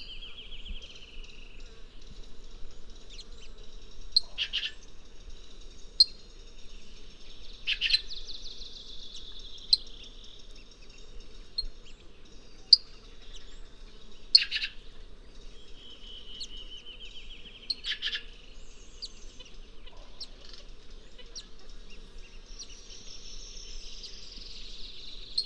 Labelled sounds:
Madagascar Grebe (Tachybaptus pelzelnii)
- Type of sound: alarm call